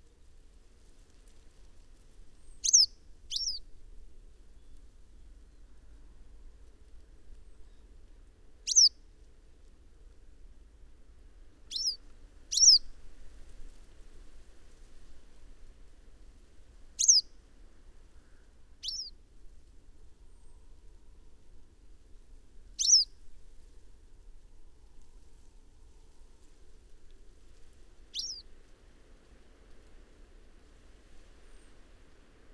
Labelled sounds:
Western Yellow Wagtail (Motacilla flava)